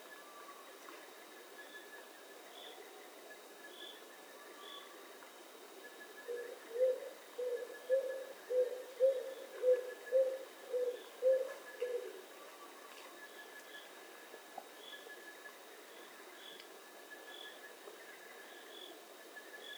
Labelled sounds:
Narina Trogon (Apaloderma narina)
- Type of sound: song